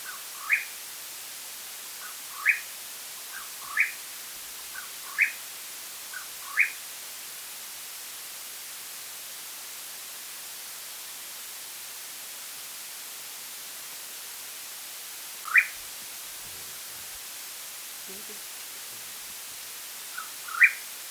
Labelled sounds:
Mexican Whip-poor-will (Antrostomus arizonae)
- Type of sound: song